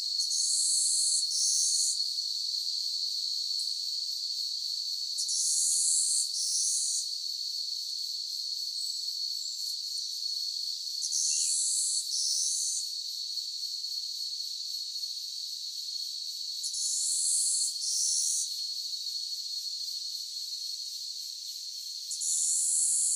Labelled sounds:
Orange-billed Sparrow (Arremon aurantiirostris)
- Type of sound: song